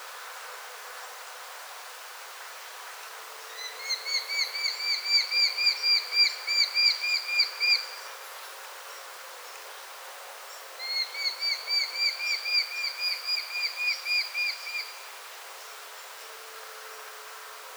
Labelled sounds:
Eurasian Hobby (Falco subbuteo)
- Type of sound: call